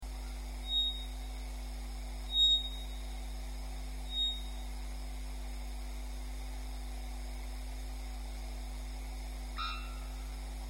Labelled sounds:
Three-wattled Bellbird (Procnias tricarunculatus)
- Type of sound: call
- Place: Monte Verde Cloud Forest Reserve, Costa Rica
- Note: two kinds of calls. video at